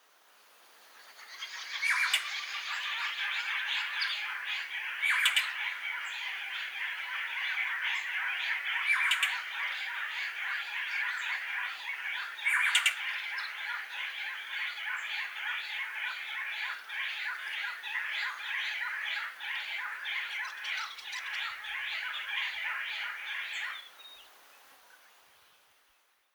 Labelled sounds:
Blackcap Babbler (Turdoides reinwardtii)
- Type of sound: call
- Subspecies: reinwardtii
- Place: Wassadou, Tambacounda, Senegal
- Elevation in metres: 10
- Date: 2018-06-17 08:30